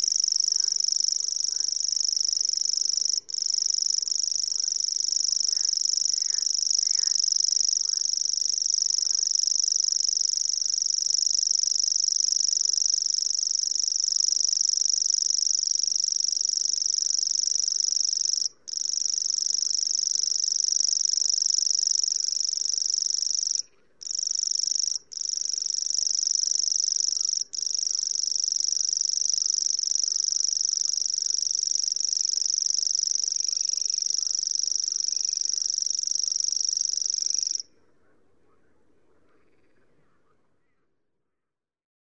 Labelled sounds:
Common Grasshopper Warbler (Locustella naevia)
- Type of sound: song